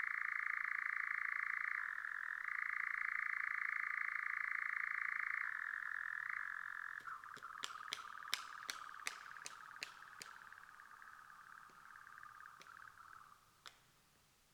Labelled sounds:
European Nightjar (Caprimulgus europaeus)